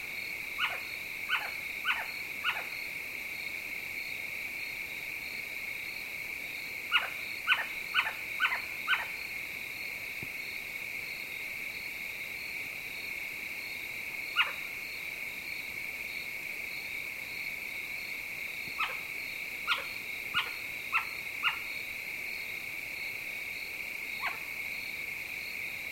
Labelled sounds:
Western Screech Owl (Megascops kennicottii)
- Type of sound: alarm call